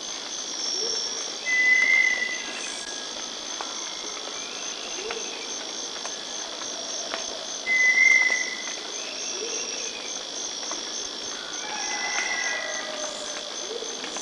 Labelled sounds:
Little Tinamou (Crypturellus soui)
- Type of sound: song